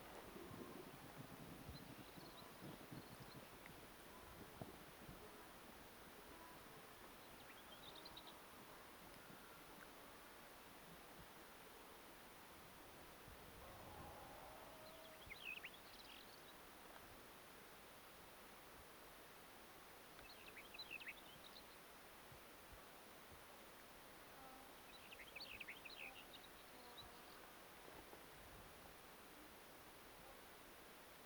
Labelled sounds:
White-crowned Wheatear (Oenanthe leucopyga)
- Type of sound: song
- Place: Hassilabied, Errachidia Province, Drâa-Tafilalet, Morocco
- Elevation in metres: 750
- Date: 2022-02-26 09:00